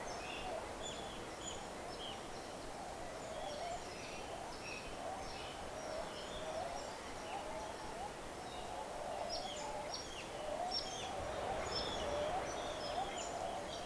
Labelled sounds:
Grey-faced Petrel (Pterodroma gouldi)
- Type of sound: flight call